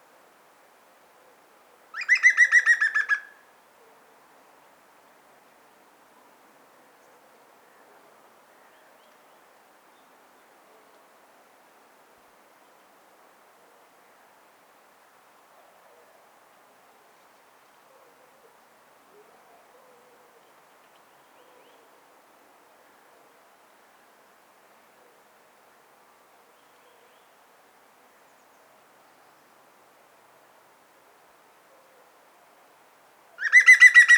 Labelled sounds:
European Green Woodpecker (Picus viridis)
- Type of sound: song